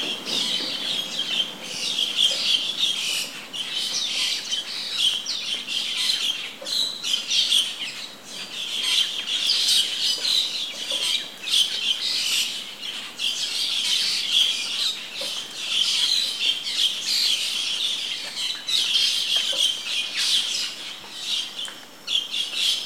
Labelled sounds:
Asian Glossy Starling (Aplonis panayensis)
- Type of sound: call